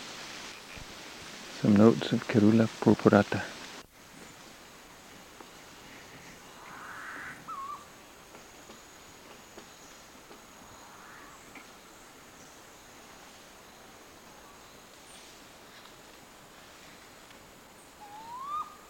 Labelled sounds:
Purple-throated Fruitcrow (Querula purpurata)